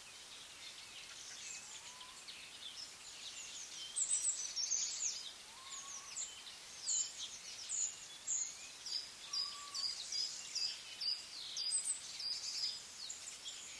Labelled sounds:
Short-toed Treecreeper (Certhia brachydactyla)